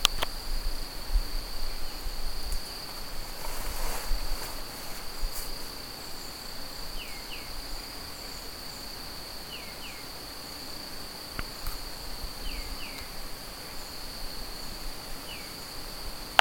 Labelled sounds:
White-cheeked Bullfinch (Pyrrhula leucogenis)
- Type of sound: call
- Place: Mt Dulang Dulang Mindanao, Philippines
- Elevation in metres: 2053
- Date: 2018-05-22 11:30